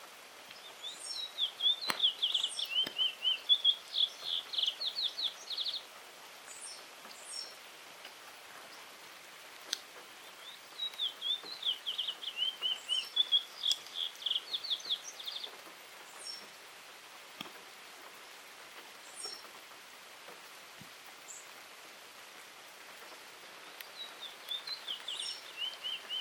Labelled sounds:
Chestnut-bellied Seed Finch (Sporophila angolensis)
- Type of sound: song
- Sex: male
- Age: adult
- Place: Sinop, Mato Grosso, Rio azul, Brazil
- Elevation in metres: 320
- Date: 2023-02-17 8:50
- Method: in the hand